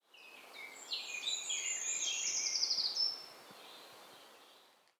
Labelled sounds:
Eurasian Treecreeper (Certhia familiaris)
- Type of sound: song
- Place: Sénaillac-Latronquière, Lot, Occitanie, France
- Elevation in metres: 700
- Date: 2019-06-09 19:20